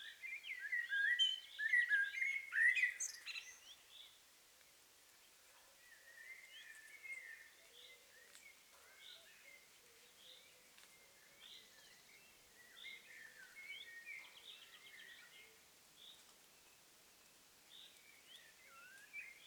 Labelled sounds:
Common Blackbird (Turdus merula)
- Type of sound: song